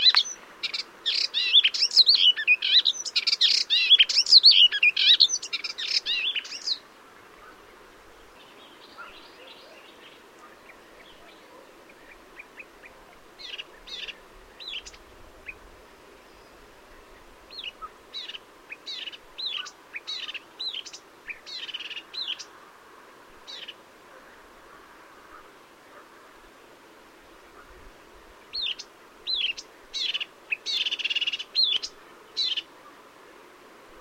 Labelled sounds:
Melodious Warbler (Hippolais polyglotta)
- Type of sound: song
- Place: Lespignan, France
- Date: 2012-05-27